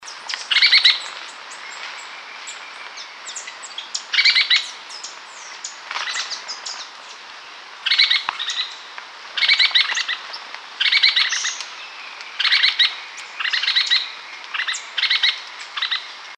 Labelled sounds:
Yellow-fronted Woodpecker (Melanerpes flavifrons)
- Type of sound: song
- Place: Parque Estadual Intervales, SP, Brazil
- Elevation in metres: 850
- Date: 2005-05-20 11:00